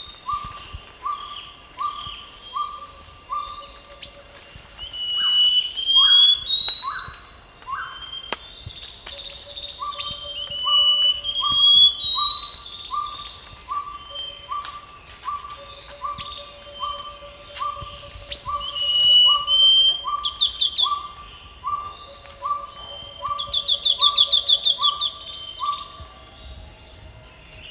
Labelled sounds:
Scaly-crowned Babbler (Malacopteron cinereum)
- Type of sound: Song